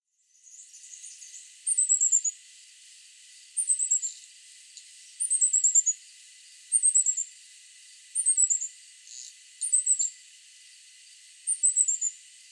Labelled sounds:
Red-backed Fairywren (Malurus melanocephalus)
- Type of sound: call
- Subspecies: melanocephalus
- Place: Wetherby Rd, Mareeba Shire, Queensland, Australia
- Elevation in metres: 400
- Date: 2020-01-15 10:00